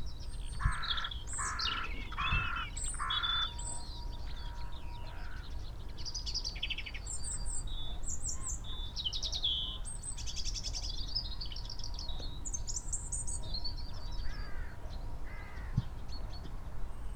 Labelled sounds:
European Robin (Erithacus rubecula)
- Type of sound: song